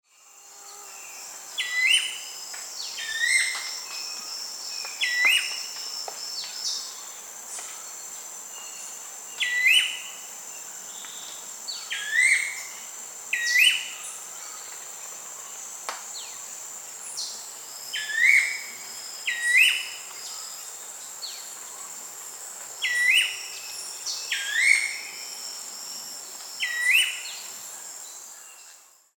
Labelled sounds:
Black-striped Woodcreeper (Xiphorhynchus lachrymosus)
- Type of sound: call, calls
- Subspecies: lachrymosus
- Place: Esmeraldas: Awacachi Biological Corridor, Río Bogotá area, Ecuador
- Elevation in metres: 100